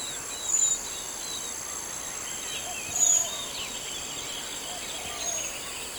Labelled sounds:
Blue-eared Kingfisher (Alcedo meninting)
- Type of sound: flight call
- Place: Sumatra, Kabupaten Pelalawan, Riau, Indonesia
- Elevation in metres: 10
- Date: 2019-06-06 08:30
- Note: HPF -6dB applied Kingfisher had just dived into nearby stream and caught a fish. Individual then began flying along canal away from perch